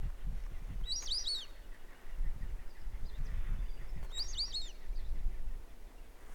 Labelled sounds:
White-faced Whistling Duck (Dendrocygna viduata)
- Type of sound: flight call
- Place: Soldini, Rosario, Santa Fe, Argentina
- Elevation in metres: 40
- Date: 2022-09-10 11:00
- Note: Seis individuos sobrevolando el arroyo Saladillo luego de ver mi presencia. Six individuals flying over the Saladillo River after seeing me